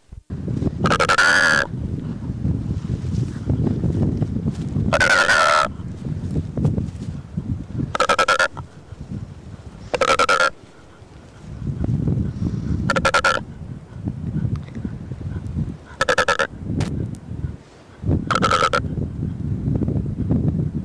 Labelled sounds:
Secretarybird (Sagittarius serpentarius)